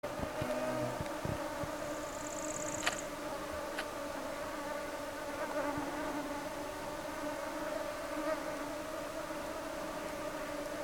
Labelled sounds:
Lanceolated Warbler (Locustella lanceolata)
- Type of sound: song
- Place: Khonuu, Momskiy Natsional'nyy Ulus, Respublika Sakha (Yakutiya), Russian Federation
- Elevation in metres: 190
- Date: 2018-07-10 10:30